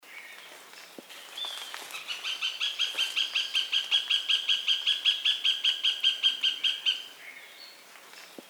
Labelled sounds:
Northern Goshawk (Accipiter gentilis)
- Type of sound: alarm call
- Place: Castricum, Castricum, Noord-Holland, Netherlands
- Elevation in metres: 10
- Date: 2019-06-12 20:13
- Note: Call from one of two male chicks of about 25 days old from a nest, while someone is climbing into the tree for ringing purposes. See also xc483425